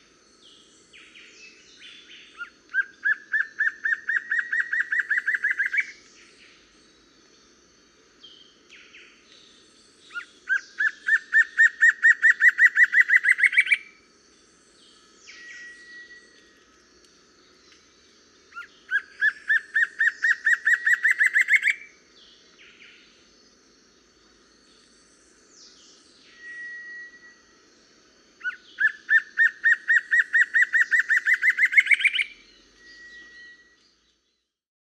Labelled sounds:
Black-crested Antshrike (Sakesphorus canadensis)
- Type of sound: song